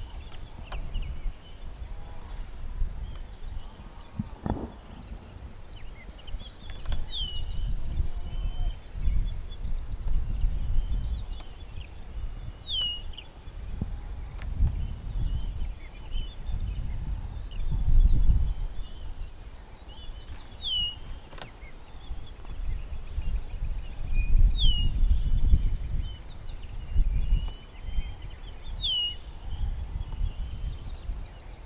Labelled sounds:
Rufous-naped Lark (Mirafra africana)
- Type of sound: call